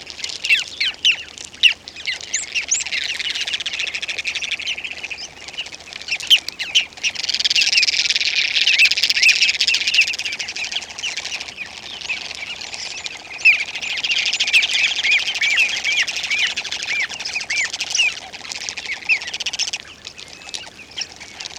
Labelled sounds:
Ruddy Turnstone (Arenaria interpres)